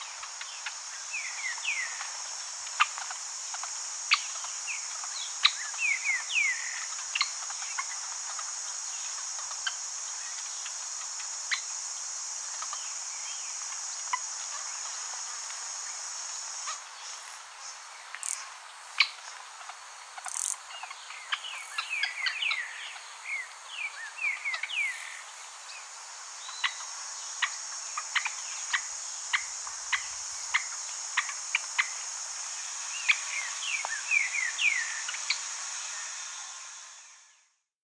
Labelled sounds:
Maranon Crescentchest (Melanopareia maranonica)